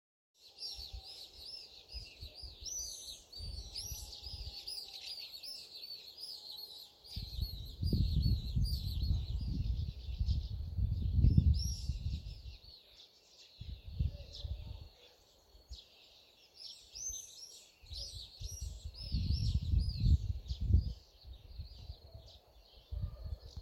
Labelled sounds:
Pallid Swift (Apus pallidus)
- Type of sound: flight call
- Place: San Giovanni in Fiore, Province of Cosenza, Calabria, Italy
- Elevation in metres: 1300
- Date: 2021-05-07 19:39